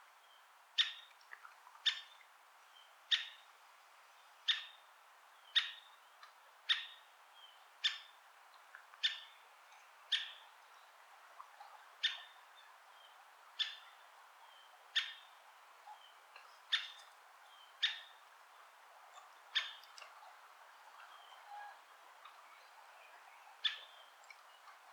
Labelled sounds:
White-backed Woodpecker (Dendrocopos leucotos)
- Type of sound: alarm call